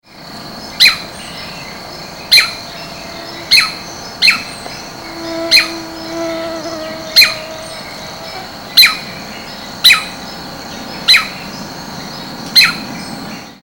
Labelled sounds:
Blue Manakin (Chiroxiphia caudata)
- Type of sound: song
- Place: Itapecerica da Serra, SP, Brazil
- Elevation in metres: 800
- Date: 1994-11-14